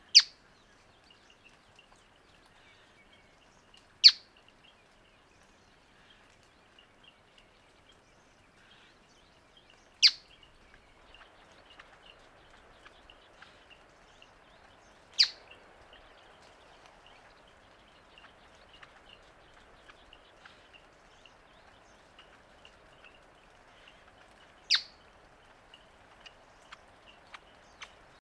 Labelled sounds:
Ash-colored Tapaculo (Myornis senilis)
- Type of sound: call